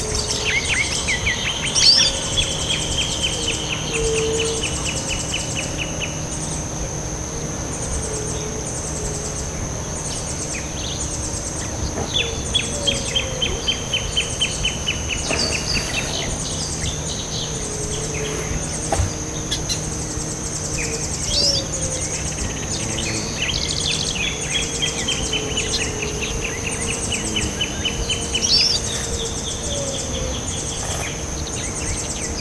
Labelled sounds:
Hooded Siskin (Spinus magellanicus)